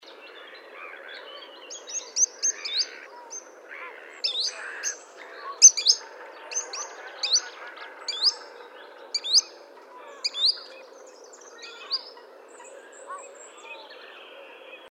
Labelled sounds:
Green Sandpiper (Tringa ochropus)
- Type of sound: flight call
- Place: Estany d'Ivars-Vilasana, El Pla d'Urgell, Catalunya, Spain
- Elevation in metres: 240
- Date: 2019-02-23 10:00